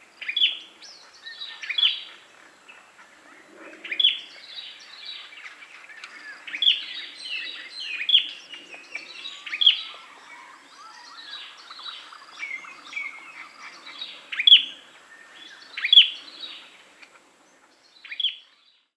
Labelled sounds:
Ashy Tailorbird (Orthotomus ruficeps)